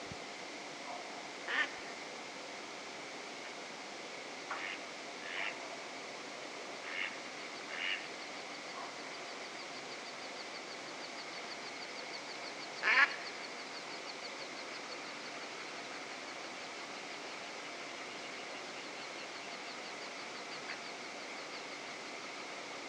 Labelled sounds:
Mallard (Anas platyrhynchos)
- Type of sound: nocturnal flight call
- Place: Augan, Morbihan, Bretagne, France
- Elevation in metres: 90
- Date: 2020-04-13 00:00